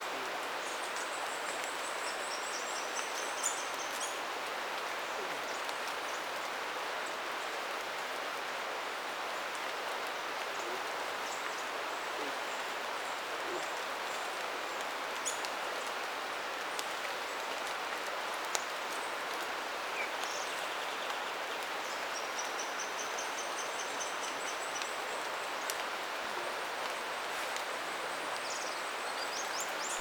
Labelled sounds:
Multicolored Tanager (Chlorochrysa nitidissima)
- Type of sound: call, song
- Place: Parque Regional Barbas-Bremen, Filandia, Quindio. Sector Barbas, Colombia
- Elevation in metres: 1900
- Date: 2007-12-03 11:15
- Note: OHM12A 2836. En bandada mixta en dosel